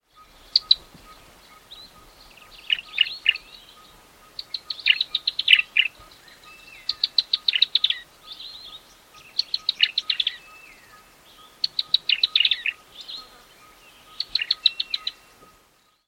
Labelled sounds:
Bar-throated Apalis (Apalis thoracica)
- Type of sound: duet
- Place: Bathurst, Kap River District, Eastern Cape, South Africa
- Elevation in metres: 190
- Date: 2021-02-19 09:17
- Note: Duet from two birds in riverine bush. The higher-pitched call is the female